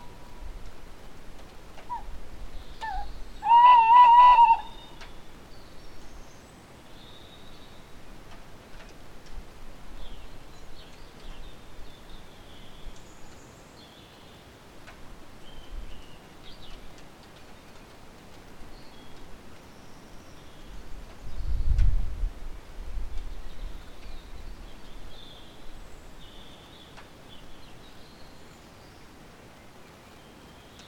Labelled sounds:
Tawny Owl (Strix aluco)
- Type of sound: song